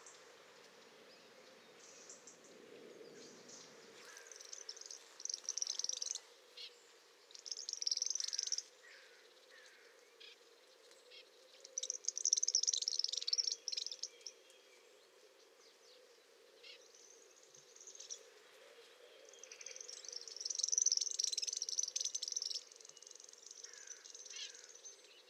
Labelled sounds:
Common Grasshopper Warbler (Locustella naevia)